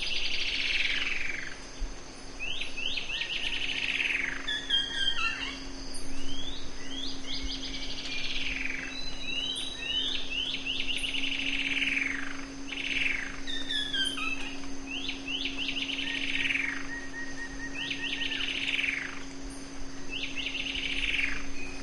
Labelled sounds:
Bluish-slate Antshrike (Thamnomanes schistogynus)
- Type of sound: song